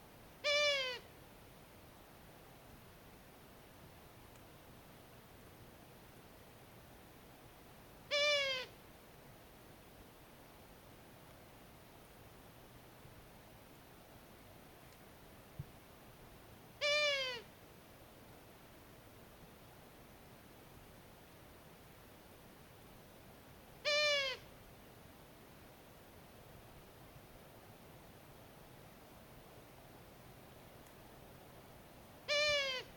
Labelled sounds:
Long-eared Owl (Asio otus)